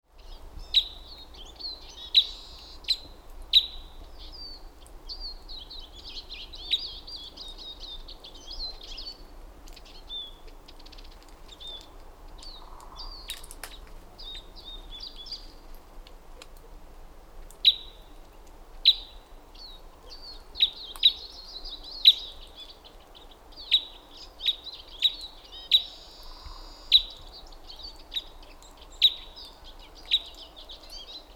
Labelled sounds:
Red Crossbill (Loxia curvirostra)
- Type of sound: flight call
- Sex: male
- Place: Gmina Lipowiec Kościelny, mławski, mazowieckie, Poland
- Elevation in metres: 170
- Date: 2017-03-13 11:00
- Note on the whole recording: Adult male of type X. In larch woods